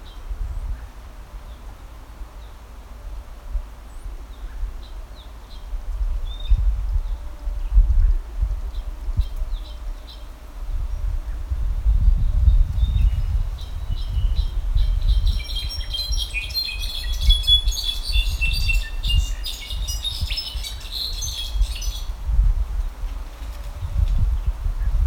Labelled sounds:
Brown-backed Solitaire (Myadestes occidentalis)
- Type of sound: song